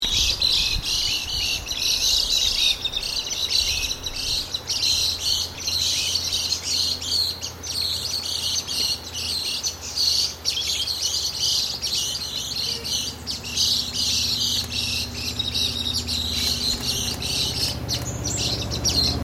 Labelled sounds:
Rufous Babbler (Argya subrufa)
- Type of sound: call
- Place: Munnar, Kerala, India
- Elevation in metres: 1500